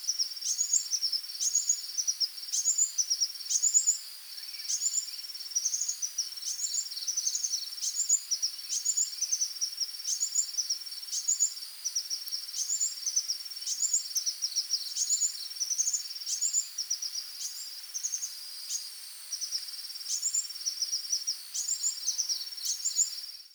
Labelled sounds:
Black-throated Sunbird (Aethopyga saturata)